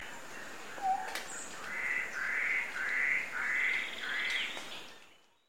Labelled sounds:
Many-colored Bushshrike (Chlorophoneus multicolor)
- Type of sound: call, song
- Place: Forêt classée du Mont Tonkoui, Man, Montagnes District, Ivory Coast
- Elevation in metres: 1100
- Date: 2020-01-11 13:00
- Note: Female responding to male? This species has been seen reguralry in this area